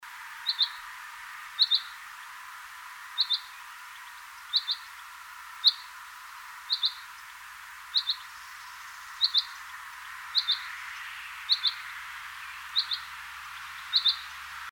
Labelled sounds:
Common Chaffinch (Fringilla coelebs)
- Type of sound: call
- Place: Meadow Nannhofen, Oberbayern, Bayern, Germany
- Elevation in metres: 550
- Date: 2017-04-29 18:00